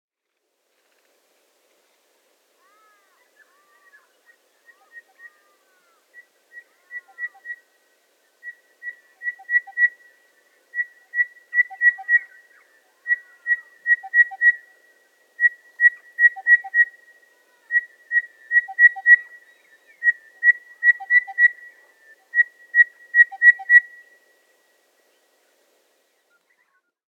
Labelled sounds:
Crested Bellbird (Oreoica gutturalis)
- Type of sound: song
- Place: Paroo Darling National Park, New South Wales, Australia
- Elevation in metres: 120
- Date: 2020-08-27 07:00